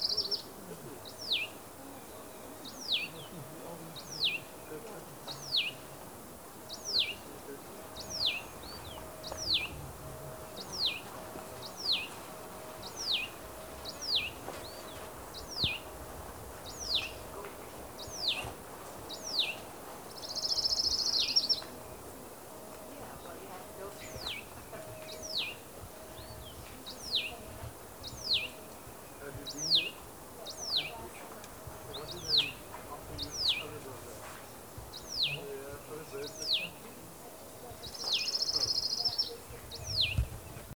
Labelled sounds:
Colima Warbler (Leiothlypis crissalis)
- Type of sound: song